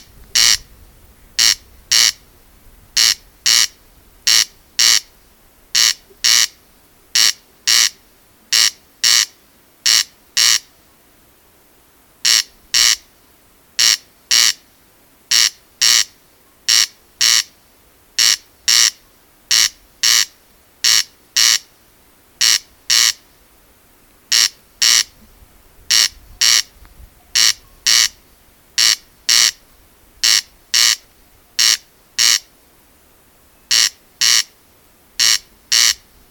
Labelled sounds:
Corn Crake (Crex crex)
- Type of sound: song